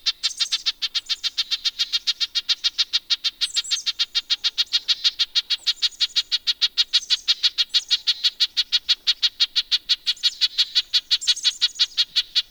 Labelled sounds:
Red-breasted Nuthatch (Sitta canadensis)
- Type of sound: call